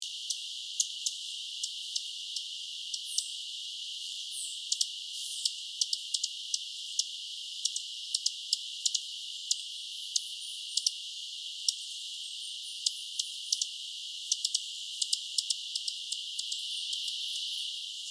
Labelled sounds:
Gorgeted Woodstar (Chaetocercus heliodor)
- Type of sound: call
- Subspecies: cleavesi
- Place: Guango Lodge, Napo, Ecuador
- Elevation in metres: 2600
- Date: 2008-01-11 16:00
- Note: calls from a male constantly visiting and perching low near a feeder; it would often give these calls as it fed and as it flew from the feeder to various perches. River and road noise filtered out